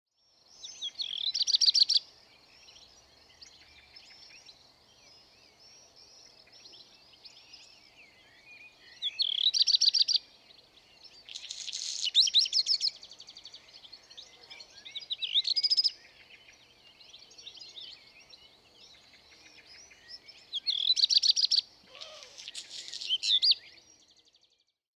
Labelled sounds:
Black Redstart (Phoenicurus ochruros)
- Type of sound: song
- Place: Cordes-sur-Ciel, Tarn, Occitanie, France
- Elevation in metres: 280
- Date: 2023-05-28 20:45
- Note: Female type bird. High-pass filtered. sd702+ pro mini parabolic + pip mic + vxlr pro